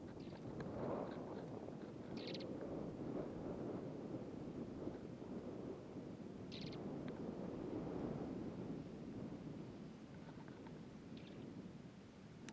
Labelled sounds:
Mediterranean Short-toed Lark (Alaudala rufescens)
- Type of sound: flight call
- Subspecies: heinei
- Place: Alkwifriah, Al-Ahsa, Eastern Province, Saudi Arabia
- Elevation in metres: 70
- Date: 2021-12-03 09:30